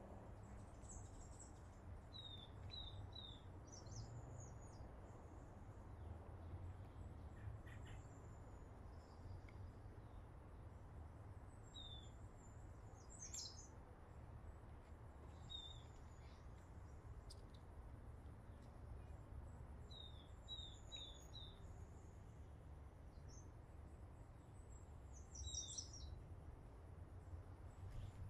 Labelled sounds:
American Redstart (Setophaga ruticilla)
- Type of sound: song